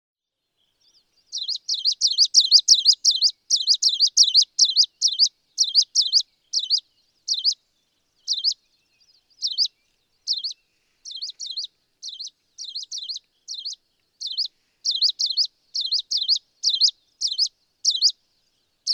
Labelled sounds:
Hume's Leaf Warbler (Phylloscopus humei)
- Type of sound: call
- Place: Lokat Bangus (Little Bangus Valley), Jammu and Kashmir, India
- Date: 2019-06-28 5:58